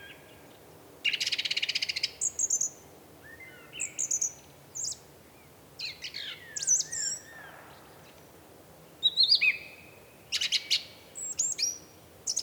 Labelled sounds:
Song Thrush (Turdus philomelos)
- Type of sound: song